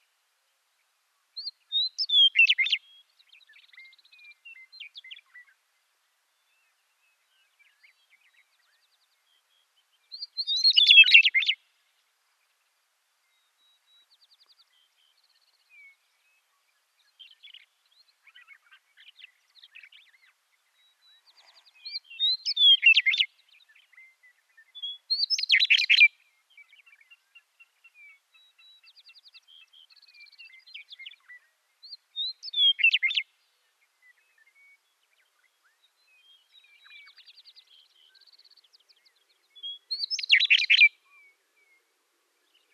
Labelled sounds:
Western Meadowlark (Sturnella neglecta)
- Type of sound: song